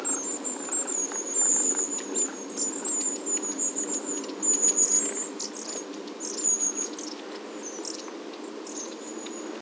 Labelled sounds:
Long-tailed Tit (Aegithalos caudatus)
- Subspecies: europaeus